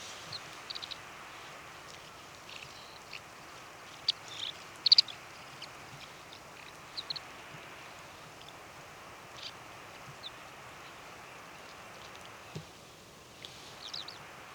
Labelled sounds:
Lapland Longspur (Calcarius lapponicus)
- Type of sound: flight call
- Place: Arrondissement d'Abbeville (near Fort-Mahon-Plage), Somme, Hauts-de-France, France
- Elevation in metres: 10
- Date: 2023-02-04 14:00